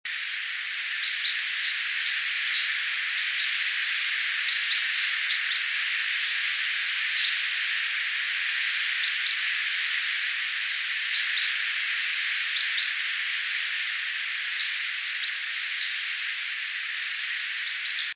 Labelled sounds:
Scaled Antbird (Drymophila squamata)
- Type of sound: call
- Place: Fazenda Angelim, Ubatuba SP, Brazil
- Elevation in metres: 60
- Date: 1999-10-12 00:00